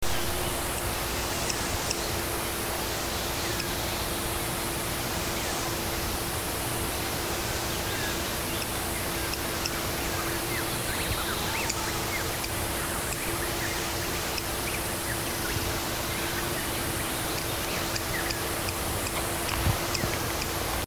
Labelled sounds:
Purple-throated Sunangel (Heliangelus viola)
- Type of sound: song
- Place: Parque Nacional Podocarpus, sector Cajanuma, Loja, Ecuador
- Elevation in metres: 2900
- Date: 2001-04-22 08:30